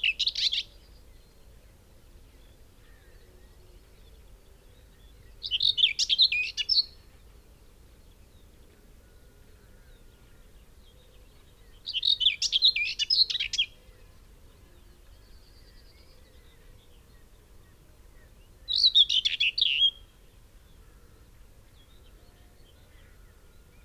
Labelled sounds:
Common Whitethroat (Curruca communis)
- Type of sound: song